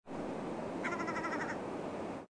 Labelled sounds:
Yellow-legged Gull (Larus michahellis)
- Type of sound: song
- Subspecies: atlantis
- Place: Montaña Clara, Lanzarote, Las Palmas, Canary Islands, Spain
- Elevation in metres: 200
- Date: 2019-12-19 05:00